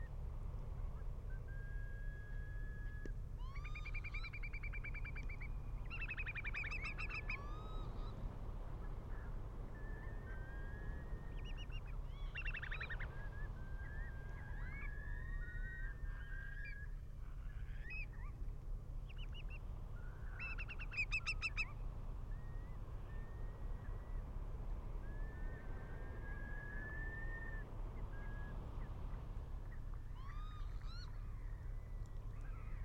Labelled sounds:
Eurasian Whimbrel (Numenius phaeopus)
- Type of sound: call
- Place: Coddstown, Wexford, County Wexford, Ireland
- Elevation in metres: 0
- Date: 2022-04-29 22:00